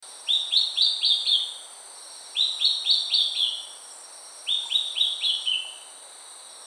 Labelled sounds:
Philippine Hawk-Cuckoo (Hierococcyx pectoralis)
- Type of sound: song
- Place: Mindanao; Mt. Kitanglad, Philippines
- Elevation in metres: 1500
- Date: 2010-04-15